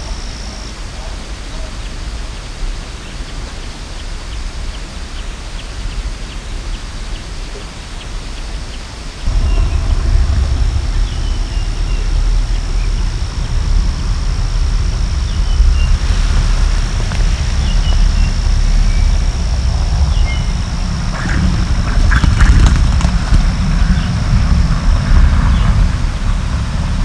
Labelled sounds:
Double-banded Sandgrouse (Pterocles bicinctus)
- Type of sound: call